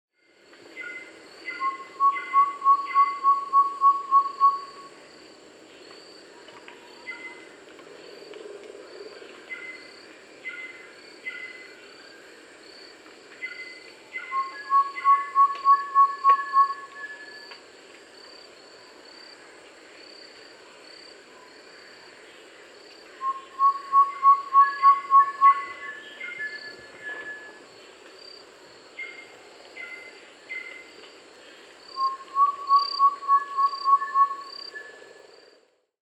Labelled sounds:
Black-throated Babbler (Stachyris nigricollis)
- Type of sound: song
- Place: Swamp loop. Taman Negara, Pahang, Malaysia
- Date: 2014-06-04 17:00